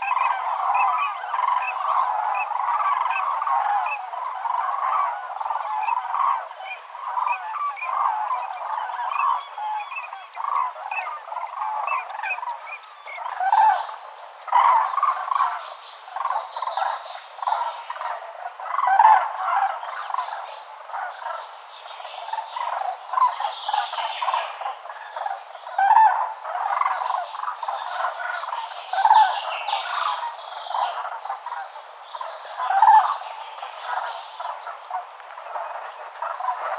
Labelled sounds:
Common Crane (Grus grus)